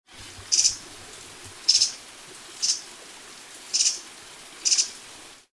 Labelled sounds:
Sharp-tailed Streamcreeper (Lochmias nematura)
- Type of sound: call
- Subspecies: sororius
- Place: Wildsumaco, 5km NW Guagua Sumaco, Napo, Ecuador
- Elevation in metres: 1450
- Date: 2011-02-26 15:10